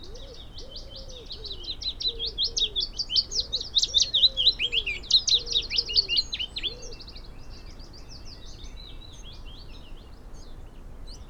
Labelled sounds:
Willow Warbler (Phylloscopus trochilus)
- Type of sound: song